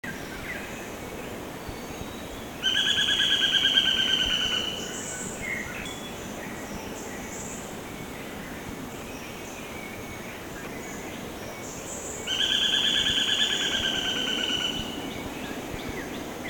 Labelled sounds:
Spot-throated Flameback (Dinopium everetti)
- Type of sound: call
- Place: Puerto Princesa Subterranean River NP, Palawan, Philippines
- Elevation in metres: 50
- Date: 1985-04-04 08:30